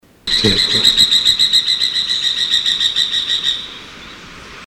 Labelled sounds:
Golden-olive Woodpecker (Colaptes rubiginosus)
- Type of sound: call
- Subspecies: rubripileus
- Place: El Oro: Reserva Buenaventura 9 km WNW Piñas, Ecuador
- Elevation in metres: 900
- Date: 1991-04-15 7:10